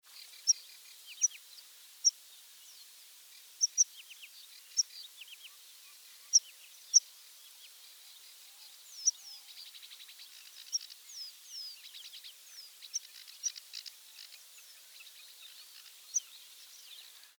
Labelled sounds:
Meadow Pipit (Anthus pratensis)
- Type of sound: call
- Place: Gmina Goniądz, Mońki County, Podlaskie Voivodeship, Poland
- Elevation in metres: 110
- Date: 2019-05-19
- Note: Bird not seen - presumed to be observed Whinchat at first